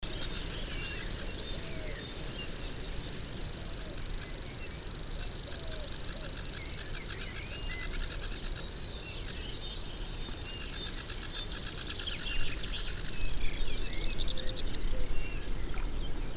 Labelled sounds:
Common Grasshopper Warbler (Locustella naevia)
- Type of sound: song
- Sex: male
- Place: Dervaig, Argyll and Bute, Scotland, United Kingdom
- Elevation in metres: 0
- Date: 2011-05-01 05:37
- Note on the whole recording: Grasshopper warbler soundscape ... not filtered ... parabolic